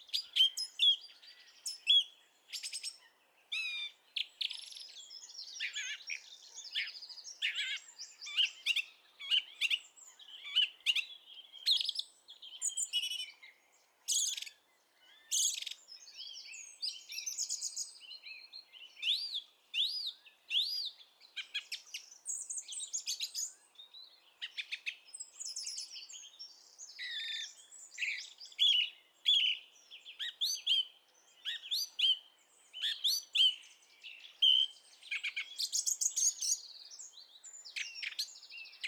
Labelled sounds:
Song Thrush (Turdus philomelos)
- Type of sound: song